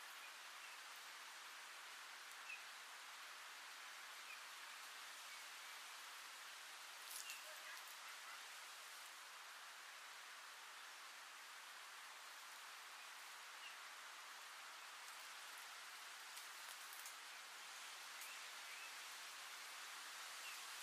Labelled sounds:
Spot-breasted Oriole (Icterus pectoralis)